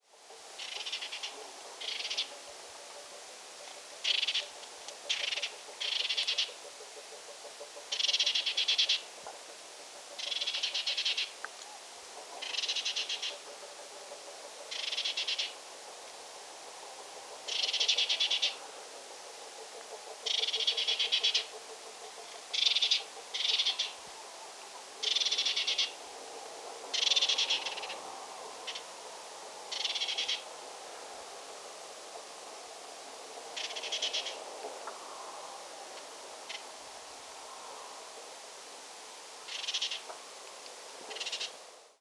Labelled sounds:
Sombre Tit (Poecile lugubris)
- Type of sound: alarm call
- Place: Silifke, Mersin, Turkey
- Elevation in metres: 1400
- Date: 2020-12-22 14:30
- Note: Same birds as XC614250 and XC614251. High-pass filtered (750Hz, 12dB). r-05 + pro-mini